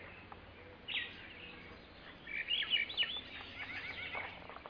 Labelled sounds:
Swainson's Thrush (Catharus ustulatus)
- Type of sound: call, song
- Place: Salt Creek (near Nickerson), Reno County, Kansas, United States
- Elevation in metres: 480
- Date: 2015-05-01 07:30